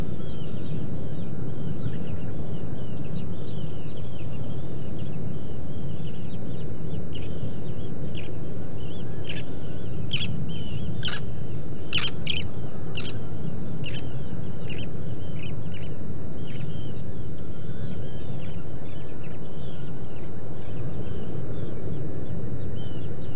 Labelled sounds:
Roseate Tern (Sterna dougallii)
- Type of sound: nocturnal flight call
- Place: Carne, Wexford, County Wexford, Ireland
- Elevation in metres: 0
- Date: 2022-07-17 02:30